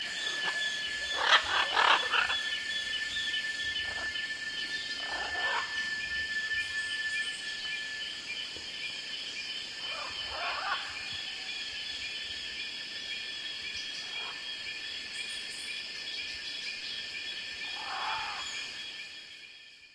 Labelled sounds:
Scarlet Macaw (Ara macao)
- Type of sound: flight call
- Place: Saül, French Guiana
- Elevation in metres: 220
- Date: 2017-08-27 12:00
- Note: 2 birds near the Village of Saül